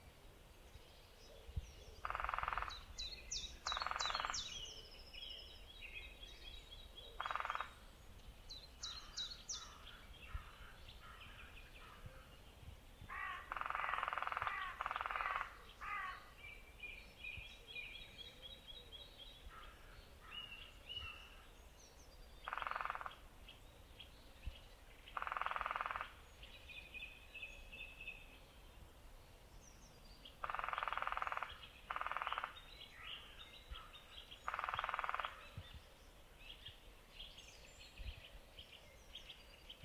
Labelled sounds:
Lesser Spotted Woodpecker (Dryobates minor)
- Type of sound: drumming